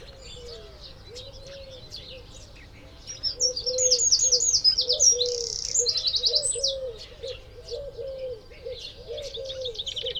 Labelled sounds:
Eurasian Wren (Troglodytes troglodytes)
- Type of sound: song
- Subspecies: troglodytes
- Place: Ryedale District (near Helperthorpe), North Yorkshire, England, United Kingdom
- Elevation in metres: 80
- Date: 2019-03-02 07:01
- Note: Wren song ... not filtered ... pre-amplified mics in SASS ... background noise ... taken from extended recording